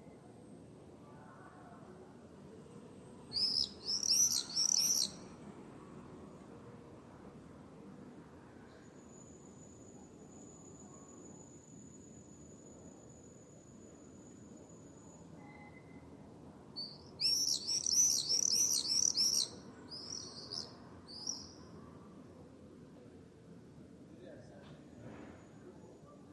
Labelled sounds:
Common Swift (Apus apus)
- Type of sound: duet